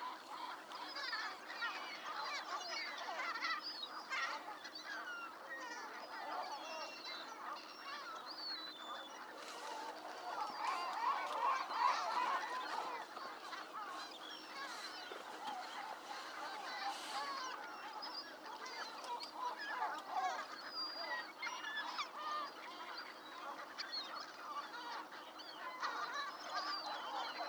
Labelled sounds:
Glaucous Gull (Larus hyperboreus)